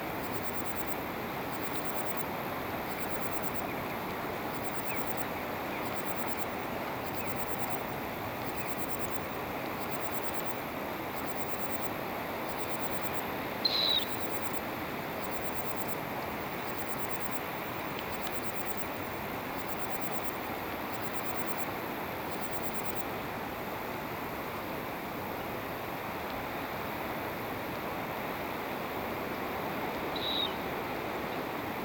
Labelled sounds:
Dunlin (Calidris alpina)